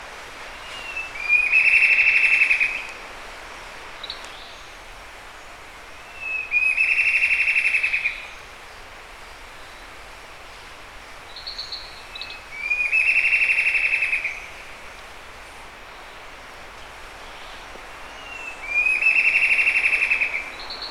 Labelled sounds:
Curve-billed Scythebill (Campylorhamphus procurvoides)
- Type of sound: song
- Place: Lower escalera, Bolivar, Venezuela
- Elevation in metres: 200
- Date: 2002-08-02 10:00
- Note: ID certainty 100%. (Archiv. tape 158 side B track 9 seq. A)